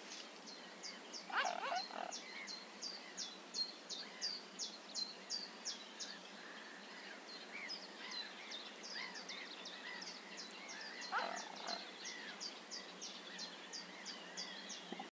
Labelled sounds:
Mute Swan (Cygnus olor)
- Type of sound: call